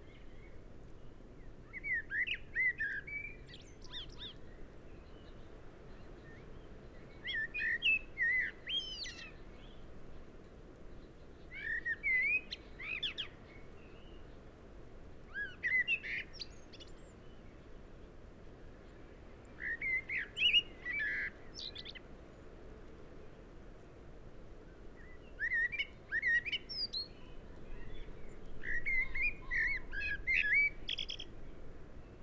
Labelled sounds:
Common Blackbird (Turdus merula)
- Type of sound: song